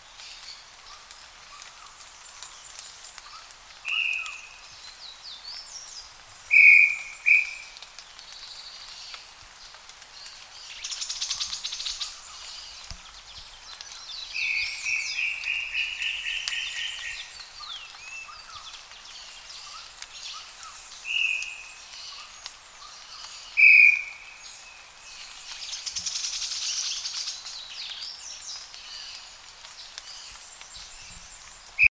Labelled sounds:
Brown Tinamou (Crypturellus obsoletus)
- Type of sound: song